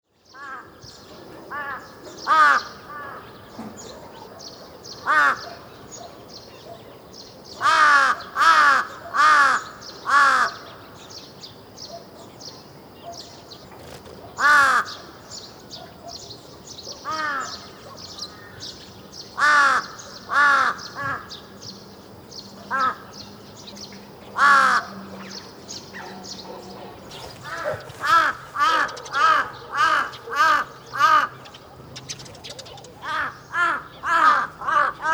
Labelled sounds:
Large-billed Crow (Corvus macrorhynchos)
- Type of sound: call
- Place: Gangtey Palace, Paro, Bhutan
- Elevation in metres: 2300
- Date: 2018-06-05 08:30